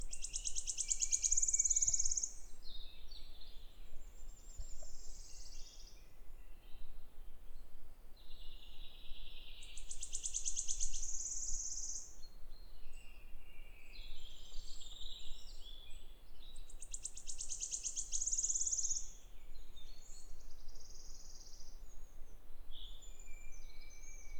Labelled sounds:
Wood Warbler (Phylloscopus sibilatrix)
- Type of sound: song
- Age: adult
- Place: Dubrava, Brescki rajon, Brest Region, Belarus
- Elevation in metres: 170
- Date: 2021-04-29 09:00